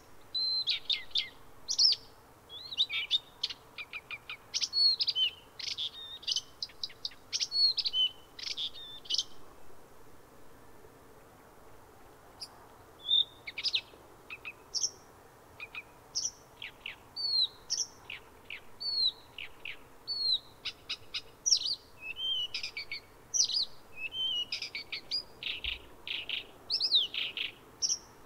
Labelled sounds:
Blyth's Reed Warbler (Acrocephalus dumetorum)